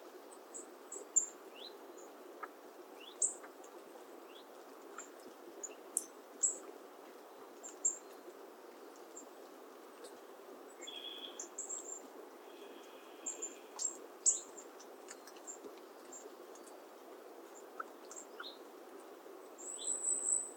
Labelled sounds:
Common Firecrest (Regulus ignicapilla)